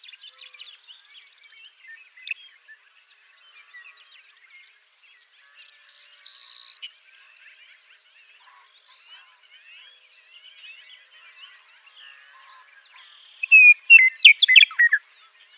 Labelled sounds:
Western Meadowlark (Sturnella neglecta)